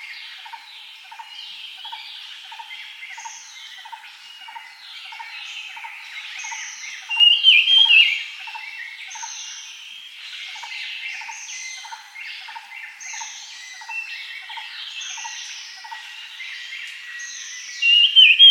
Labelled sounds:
Rufous-throated Fulvetta (Schoeniparus rufogularis)
- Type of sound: song